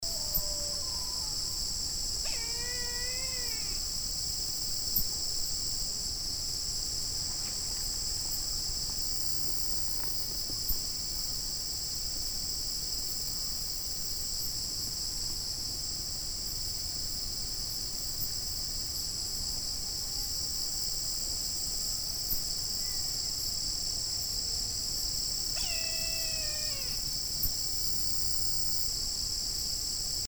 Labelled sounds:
Brahminy Kite (Haliastur indus)
- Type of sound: call
- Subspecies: intermedius
- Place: Kokolomboi site 1 above village, Indonesia
- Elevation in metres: 700
- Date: 2011-06-28 07:15
- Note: the nasal calls, given from a perch. Same bird as on XC95696